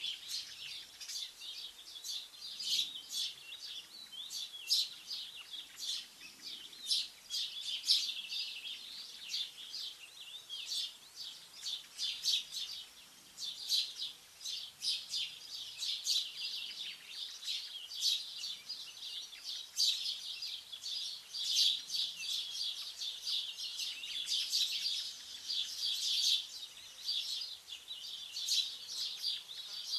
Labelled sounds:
House Sparrow (Passer domesticus)